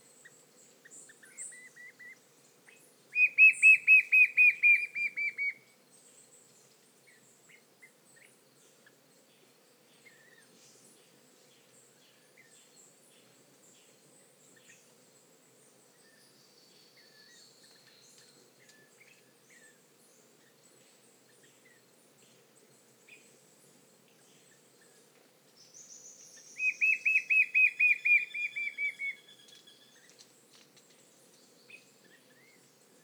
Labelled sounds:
White-shouldered Fire-eye (Pyriglena leucoptera)